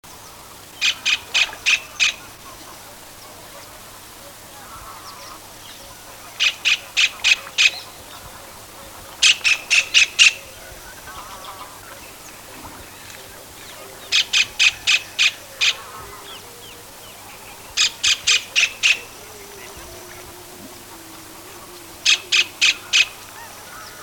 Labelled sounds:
White-throated Kingfisher (Halcyon smyrnensis)
- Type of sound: call
- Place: Keoladeo National Park, Bharatpur, Rajasthan, India
- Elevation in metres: 170
- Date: 1986-02-13 13:00
- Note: Two birds in trees bordering canal, in marshes southwest of Keoladeo Temple